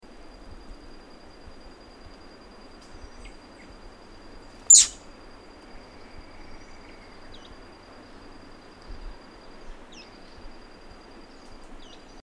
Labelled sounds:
Ceara Gnateater (Conopophaga cearae)
- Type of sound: chamado
- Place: Mata do Pau Ferro, Areia-PB, Paraíba, Brazil
- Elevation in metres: 540
- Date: 2014-09-26 07:10